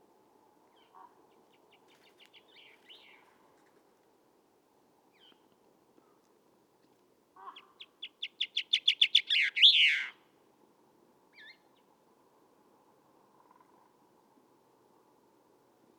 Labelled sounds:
Tenerife Blue Chaffinch (Fringilla teydea)